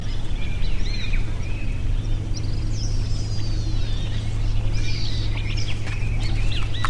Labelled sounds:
Yellowish Pipit (Anthus lutescens)
- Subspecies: lutescens
- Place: Bacia 103, Belterra, PA, Brazil
- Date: 2010-11-30
- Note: pasture